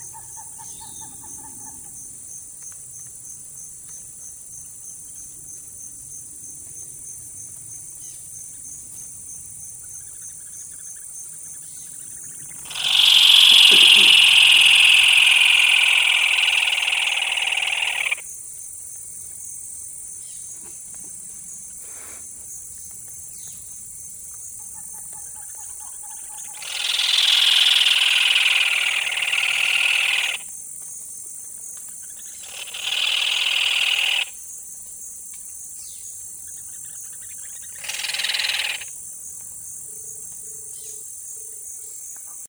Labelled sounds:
White-throated Crake (Laterallus albigularis)
- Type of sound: song